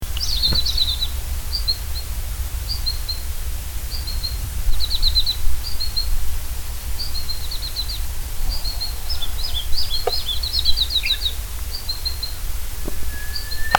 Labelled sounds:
Long-tailed Rosefinch (Carpodacus sibiricus)
- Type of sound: call, song
- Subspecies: sanguinolentus
- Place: Lake Furen Hokkaido, Japan
- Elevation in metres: 20
- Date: 2014-06-11 08:30